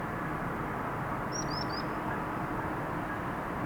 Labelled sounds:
Common Sandpiper (Actitis hypoleucos)
- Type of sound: flight call, nocturnal flight call
- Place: Lokeren, Oost-Vlaanderen, Vlaanderen, Belgium
- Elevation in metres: 10
- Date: 2020-09-14 23:43